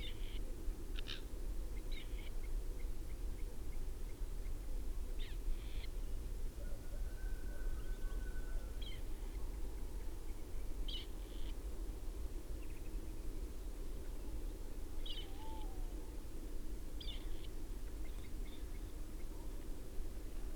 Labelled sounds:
Grey Partridge (Perdix perdix)